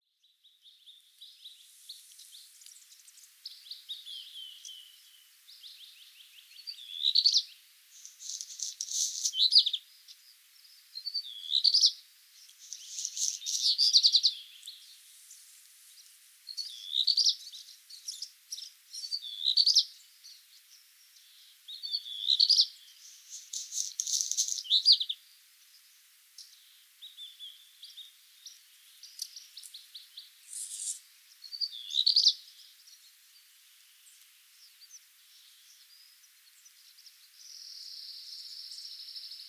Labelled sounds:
Black Redstart (Phoenicurus ochruros)
- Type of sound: song
- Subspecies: ochruros
- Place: Vardzia, Samtskhe-Javakheti, Georgia
- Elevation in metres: 1300
- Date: 2021-09-22 08:00